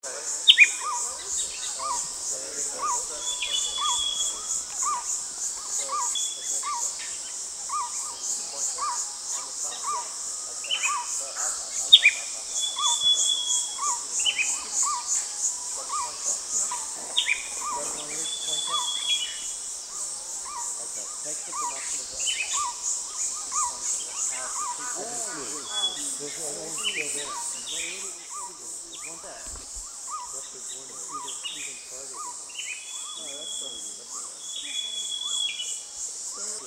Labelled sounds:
Striated Bulbul (Alcurus striatus)
- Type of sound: call
- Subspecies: arctus
- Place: Road above Kungarapten, Bhutan
- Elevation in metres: 1900
- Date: 2012-11-13 14:00
- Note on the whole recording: Several birds moving through open canopy next to the road